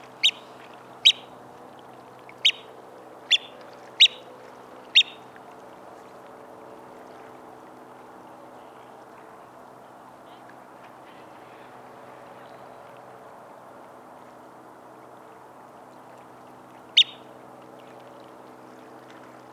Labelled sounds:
Eurasian Oystercatcher (Haematopus ostralegus)
- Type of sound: call